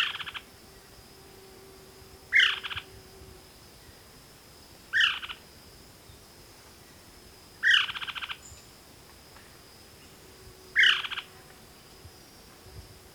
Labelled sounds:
Masked Trogon (Trogon personatus)
- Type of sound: call